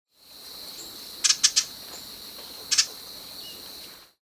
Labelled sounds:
Ruby-crowned Kinglet (Corthylio calendula)
- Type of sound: call
- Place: River Lakes Conservation Area near Viera, Brevard Co, Florida, United States
- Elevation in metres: 0
- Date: 2016-11-29 07:33